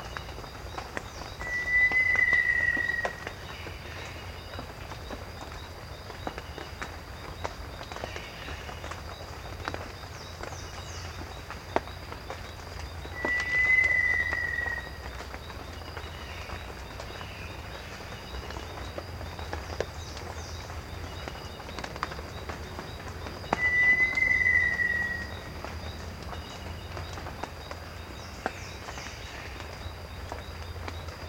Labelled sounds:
Little Tinamou (Crypturellus soui)
- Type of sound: song